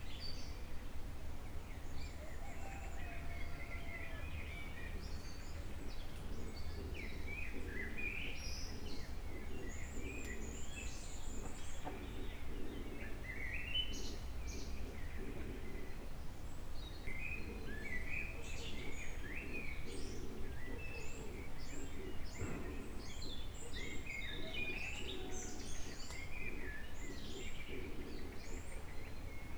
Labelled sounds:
Trocaz Pigeon (Columba trocaz)
- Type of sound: call